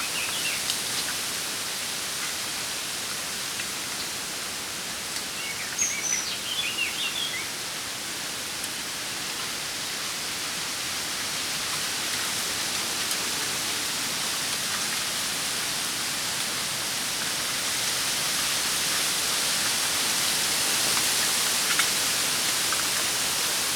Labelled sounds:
Eurasian Blackcap (Sylvia atricapilla)
- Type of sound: song